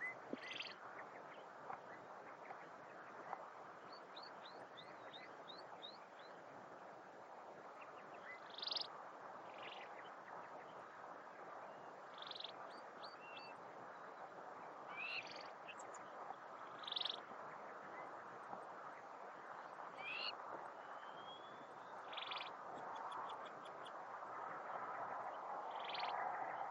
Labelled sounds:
Grey-backed Cisticola (Cisticola subruficapilla)
- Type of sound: call